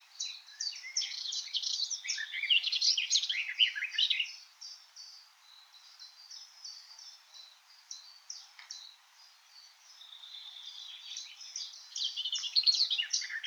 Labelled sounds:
Garden Warbler (Sylvia borin)
- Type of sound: song
- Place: Westbroek, De Bilt, Utrecht, Netherlands
- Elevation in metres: 0
- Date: 2017-06-27 15:30